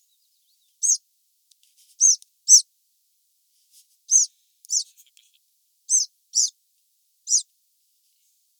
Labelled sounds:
Common Yellowthroat (Geothlypis trichas)
- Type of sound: alarm call, call
- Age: juvenile
- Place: Topolobampo, Ahome, Sinaloa, Mexico
- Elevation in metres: 40
- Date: 2020-06-16 07:00
- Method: field recording, in the hand